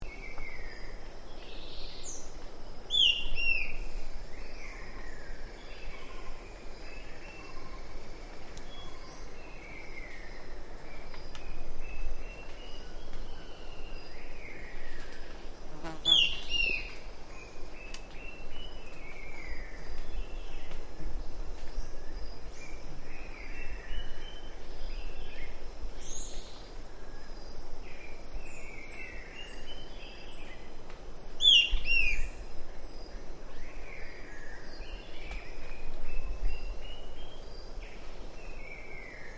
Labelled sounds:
Ringed Antpipit (Corythopis torquatus)
- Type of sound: song
- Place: Manu Learning Center, Madre de Dios, Peru
- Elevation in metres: 500
- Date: 2011-07-10 06:41
- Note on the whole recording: Natural song. Habitat is advanced secondary forest